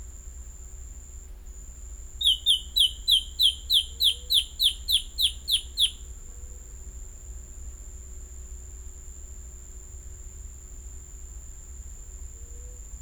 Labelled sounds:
Bare-crowned Antbird (Gymnocichla nudiceps)
- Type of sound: song